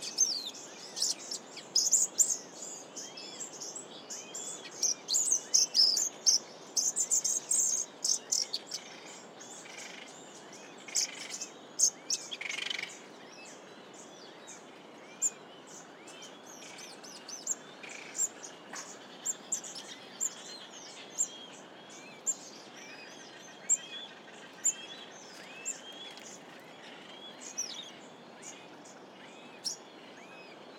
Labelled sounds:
Seychelles Sunbird (Cinnyris dussumieri)
- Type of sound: subsong